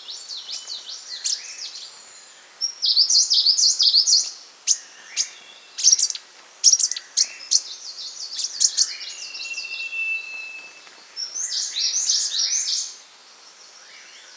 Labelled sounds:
Blyth's Leaf Warbler (Phylloscopus reguloides)
- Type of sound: song